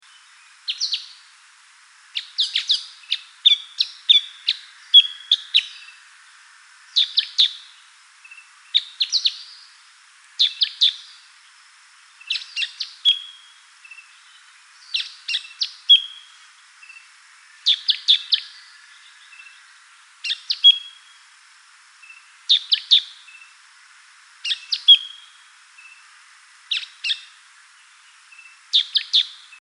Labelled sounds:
Black Bulbul (Hypsipetes leucocephalus)
- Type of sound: song
- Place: Tam Dao, Vietnam